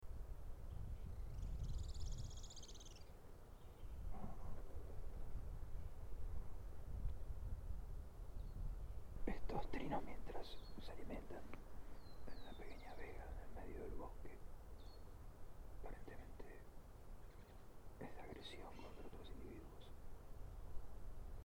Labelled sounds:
Buff-winged Cinclodes (Cinclodes fuscus)
- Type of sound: call
- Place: Río Guanacos (Vega Pérez), P.N. Los Glaciares, Santa Cruz, Argentina
- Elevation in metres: 900
- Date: 2018-12-16 00:00
- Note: López-Lanús (2019) Lenga Cinclodes. BLL508/12 (TAD)